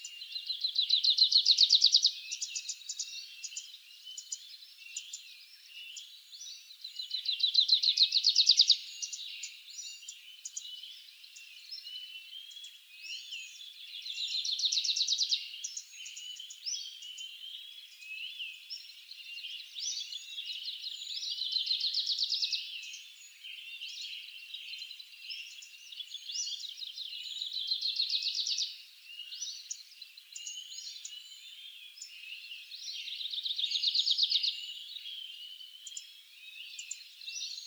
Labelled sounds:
Grace's Warbler (Setophaga graciae)